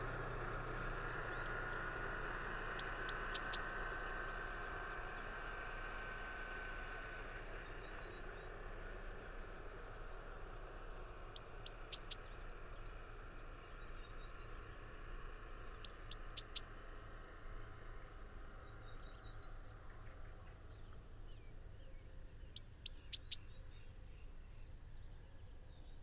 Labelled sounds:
Eurasian Blue Tit (Cyanistes caeruleus)
- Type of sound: song
- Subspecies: obscurus
- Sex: male
- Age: adult
- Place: Ryedale District, (near Helperthorpe), North Yorkshire, England, United Kingdom
- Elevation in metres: 80
- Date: 2021-02-21 07:25